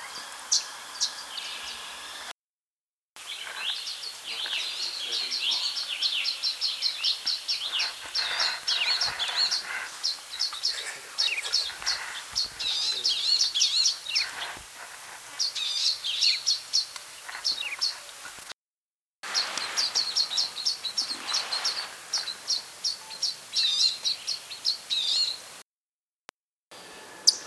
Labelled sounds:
Sinai Rosefinch (Carpodacus synoicus)